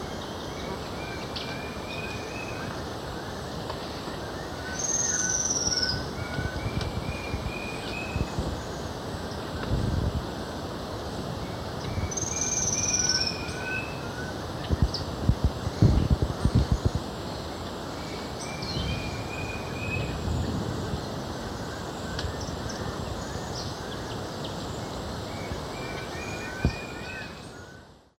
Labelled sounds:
Foothill Stipplethroat (Epinecrophylla spodionota)